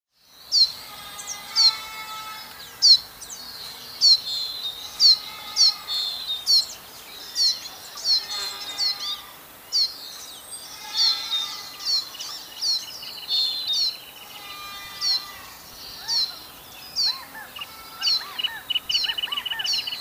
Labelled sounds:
Lesser Goldfinch (Spinus psaltria)
- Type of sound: begging call
- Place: Beaver Hollow Rd, Jamul, San Diego County, California, United States
- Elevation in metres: 480
- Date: 2020-05-14 09:33